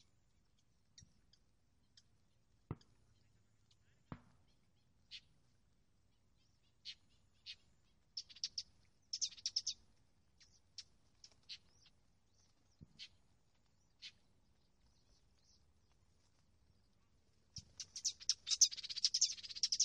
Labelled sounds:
Black-headed Weaver (Ploceus melanocephalus)